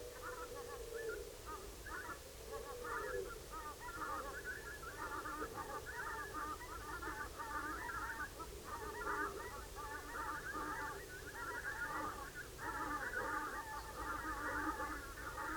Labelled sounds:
Pink-footed Goose (Anser brachyrhynchus)
- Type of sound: nocturnal flight call